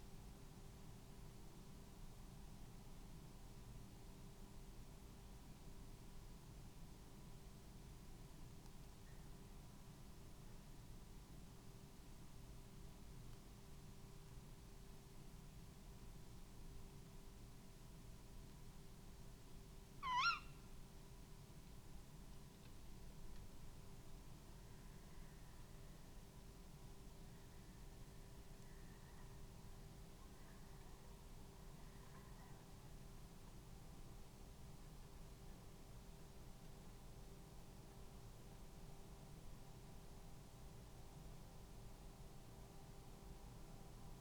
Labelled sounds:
Tawny Owl (Strix aluco)